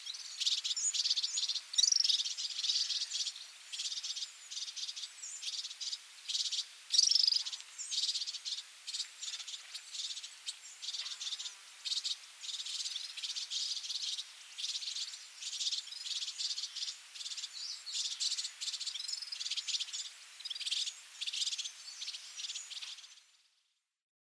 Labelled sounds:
Red-fronted Serin (Serinus pusillus)
- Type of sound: call